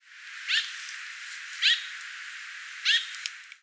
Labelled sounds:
Austral Thrush (Turdus falcklandii)
- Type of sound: alarm call
- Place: Corel, Talca, VII Región, Chile
- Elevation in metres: 550
- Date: 2017-07-22 13:00
- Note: The bird sang this call perched on the top of a tree. I supposed that this is an alarm call showing to the others an intruder like me in the area